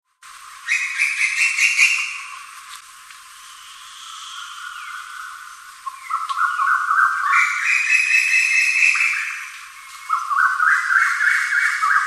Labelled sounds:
Asian Koel (Eudynamys scolopaceus)
- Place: Similan Island, Thailand
- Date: 2002-12-25